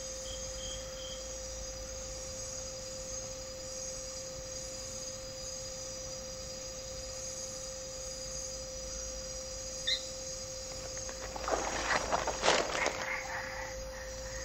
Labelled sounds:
Boana raniceps